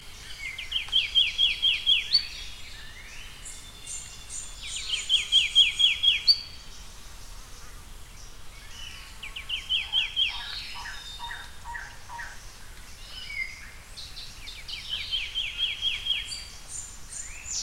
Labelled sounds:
Golden Vireo (Vireo hypochryseus)
- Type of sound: song
- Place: Cerro de San Juan, Nayarit 1000 -, Mexico
- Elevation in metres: 1500
- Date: 2002-04-06 10:30